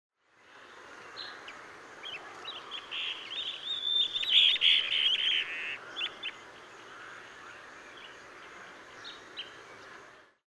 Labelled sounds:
Swallow-tailed Bee-eater (Merops hirundineus)
- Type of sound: call, song
- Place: Abuko Nature Reserve, Gambia
- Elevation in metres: 10
- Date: 2018-06-19 10:00